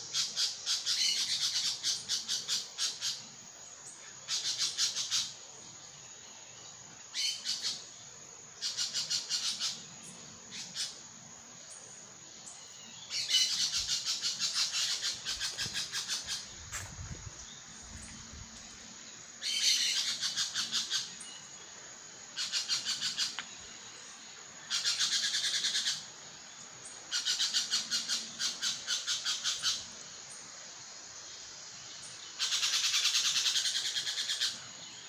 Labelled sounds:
Orange-chinned Parakeet (Brotogeris jugularis)
- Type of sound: song